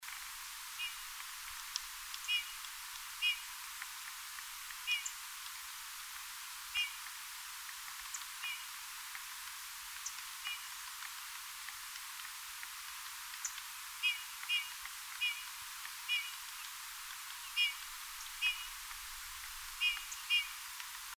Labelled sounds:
Eurasian Bullfinch (Pyrrhula pyrrhula)
- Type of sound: call
- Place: Aholfing, Niederbayern, Bayern, Germany
- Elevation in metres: 320
- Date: 2017-11-15 11:30